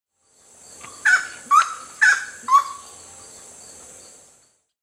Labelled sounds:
Grey-cowled Wood Rail (Aramides cajaneus)
- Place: Reserva Natural Cauquitá, Colombia
- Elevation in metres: 1100
- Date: 2022-11-21 15:00